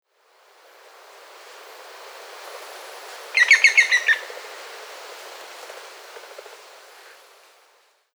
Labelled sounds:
European Green Woodpecker (Picus viridis)
- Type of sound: flight call
- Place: Naturpark Stromberg-Heuchelberg, Baden-Württemberg, Germany
- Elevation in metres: 240
- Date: 2014-07-29
- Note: Calls in flight right after being flushed by a Roe Deer. Late afternoon, sunny, windy. Clearing with bushes and a few trees, surrounded by mixed forest